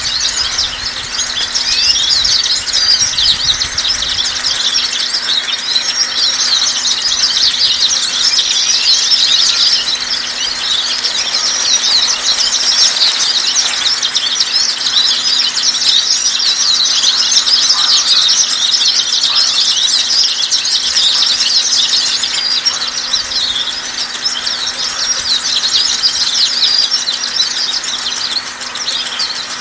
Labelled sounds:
Cape Canary (Serinus canicollis)
- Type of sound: song